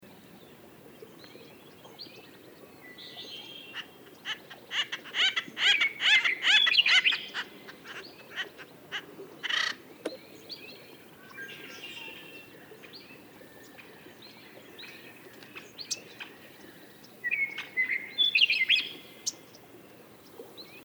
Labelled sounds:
Acorn Woodpecker (Melanerpes formicivorus)
- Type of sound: call
- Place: Deer Creek Hills Preserve, Sacramento County, California, United States
- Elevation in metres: 110
- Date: 2023-03-17 09:22